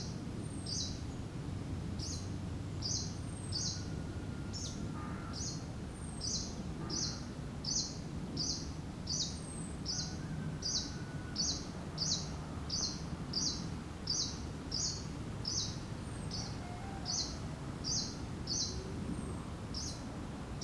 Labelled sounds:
Greenish Warbler (Phylloscopus trochiloides)
- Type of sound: call